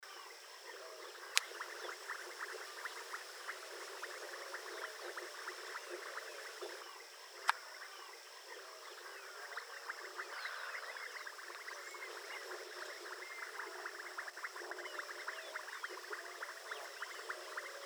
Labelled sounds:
Strange-tailed Tyrant (Alectrurus risora)
- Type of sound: call
- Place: Mercedes, Corrientes, Argentina
- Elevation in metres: 70
- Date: 2016-11-08 11:00